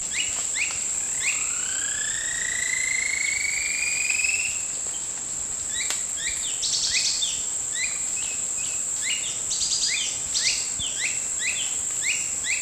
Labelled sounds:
Cinnamon-rumped Foliage-gleaner (Philydor pyrrhodes)
- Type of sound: song
- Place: Junglaven area, Amazonas 100 -, Venezuela
- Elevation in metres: 300
- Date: 1993-11-01